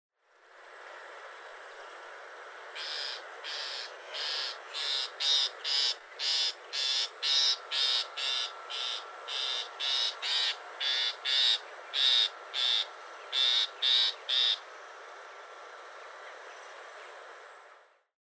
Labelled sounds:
Loggerhead Shrike (Lanius ludovicianus)
- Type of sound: alarm call
- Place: Viera Wetlands, Florida, United States
- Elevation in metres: 10
- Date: 2013-06-24 09:32